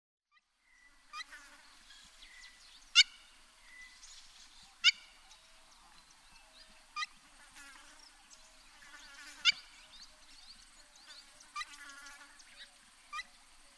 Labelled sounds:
Hamerkop (Scopus umbretta)
- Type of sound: call
- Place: Mole National Park, Ghana
- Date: 2022-03-17 07:00